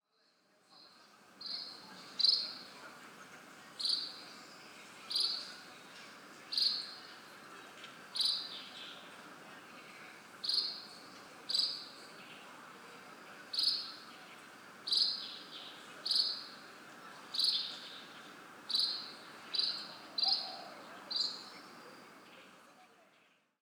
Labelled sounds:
White-rumped Munia (Lonchura striata)
- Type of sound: call, flight call
- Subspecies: swinhoei
- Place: Tianlin Community, Shanghai, China
- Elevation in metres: 10
- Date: 2022-09-22 15:52